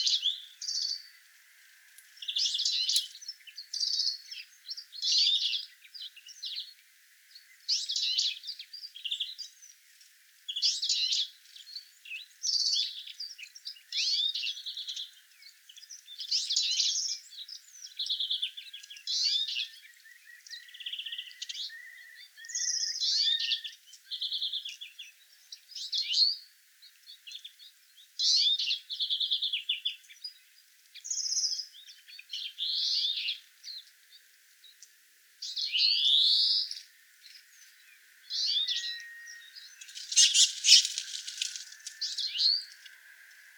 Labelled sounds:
Twite (Linaria flavirostris)
- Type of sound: song